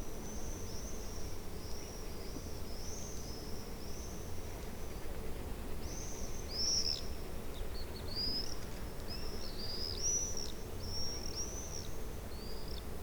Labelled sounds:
Common Swift (Apus apus)
- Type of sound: song